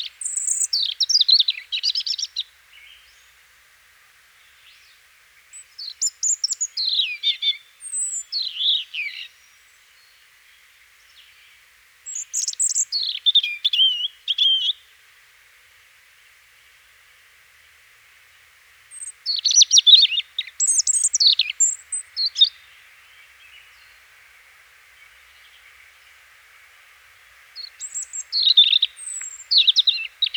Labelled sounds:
European Robin (Erithacus rubecula)
- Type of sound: song